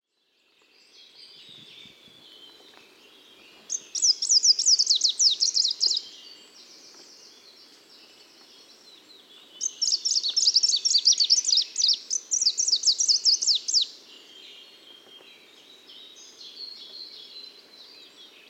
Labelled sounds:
Greenish Warbler (Phylloscopus trochiloides)
- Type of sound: song
- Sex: male
- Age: adult
- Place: Haninge Municipality, Stockholms län, Sweden
- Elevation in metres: 50
- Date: 2023-06-18 06:30